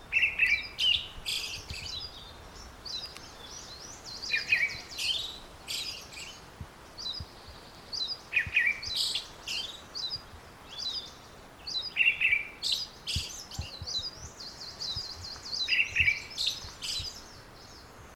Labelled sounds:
Grey-sided Thrush (Turdus feae)
- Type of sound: song